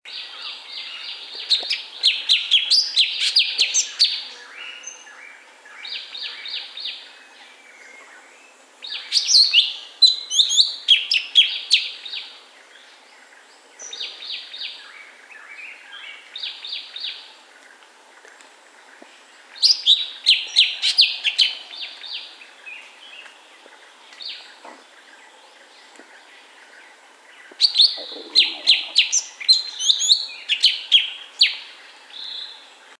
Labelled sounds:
Blue-winged Leafbird (Chloropsis moluccensis)
- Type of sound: song
- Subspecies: auropectus
- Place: Cát Tiên National Park, Tân Phú, Dong Nai, Vietnam
- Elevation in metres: 130
- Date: 2023-03-23 08:30